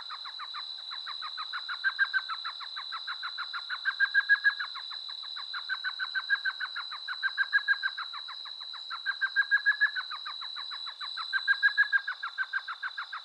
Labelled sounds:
Elf Owl (Micrathene whitneyi)